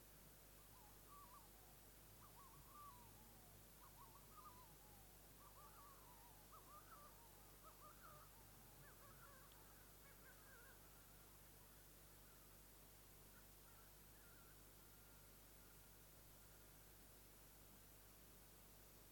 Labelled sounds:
Manx Shearwater (Puffinus puffinus)
- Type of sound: nocturnal flight call
- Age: adult
- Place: Kinloch, Isle of Rum, Scotland, United Kingdom
- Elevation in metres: 10
- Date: 2021-04-14 22:11